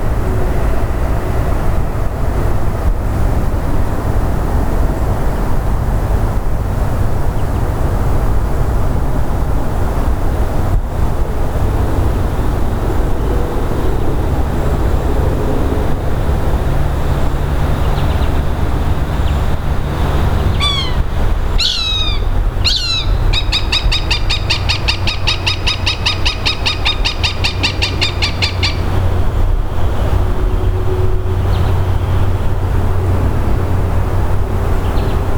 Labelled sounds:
Cooper's Hawk (Accipiter cooperii)